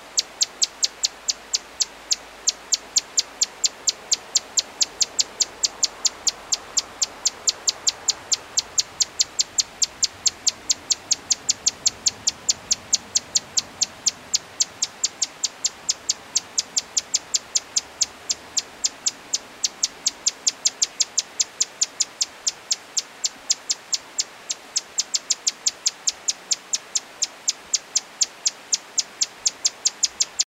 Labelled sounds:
Scaly-breasted Cupwing (Pnoepyga albiventer)